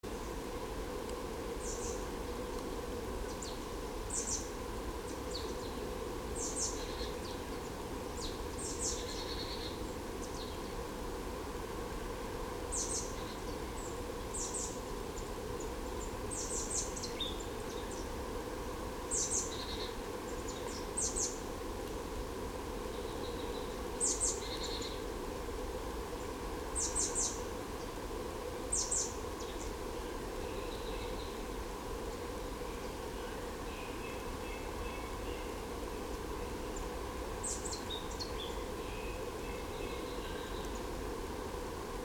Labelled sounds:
Marsh Tit (Poecile palustris)
- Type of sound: call, song
- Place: Khasansky District, Primorsky Krai, Russian Federation
- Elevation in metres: 60
- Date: 2016-04-11 07:30